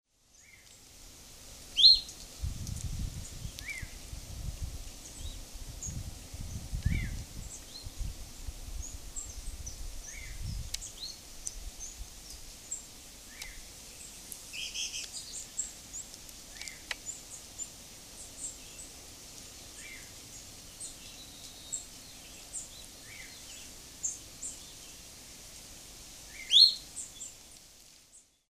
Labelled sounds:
Sierran Elaenia (Elaenia pallatangae)
- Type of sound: Call
- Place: Machu Picchu, Cuzco, Peru
- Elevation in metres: 2000
- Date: 2011-11-06 6:00
- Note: Elaenia pallatangae?